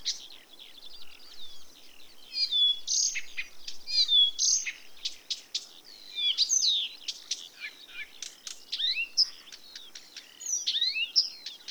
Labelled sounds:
Blyth's Reed Warbler (Acrocephalus dumetorum)